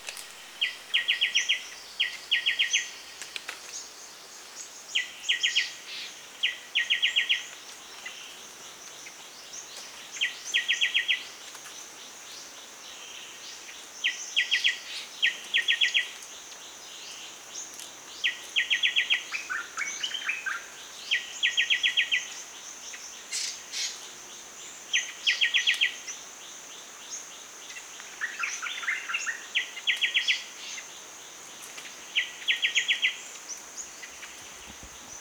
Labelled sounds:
Pin-striped Tit-Babbler (Mixornis gularis)
- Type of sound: song
- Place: Chiang Dao paddies E slope forest, Thailand
- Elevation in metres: 450
- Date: 2016-02-29 11:28